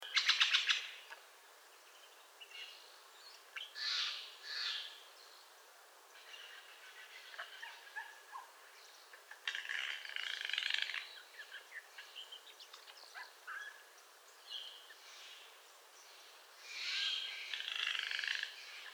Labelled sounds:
Steller's Jay (Cyanocitta stelleri)
- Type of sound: call
- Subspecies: macrolopha
- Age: adult, juvenile
- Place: Crest Trail, Chiricahua Mountains, United States
- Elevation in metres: 2500
- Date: 2020-08-14 11:27
- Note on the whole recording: medium height in conifers, one bird rattling then calling, including various soft, odd calls when it came closer, several others in the background; interval shortened at 2:06, about five birds present from the ground to 7 m up; unusual high-sounding calls after 2:59, 3:31; interval shortened at 5:00 for some more odd calls, rasps, and rattles; interval shortened at 5:34, after which primary bird was a juvenile on the ground, part of the same loose group of more than one family; one raptor imitation after 6:55; some odd calls after 7:06; a.k.a. C. s. diademata